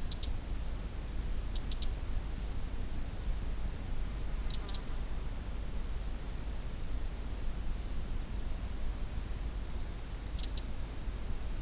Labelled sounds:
Eurasian Wren (Troglodytes troglodytes)
- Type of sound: alarm call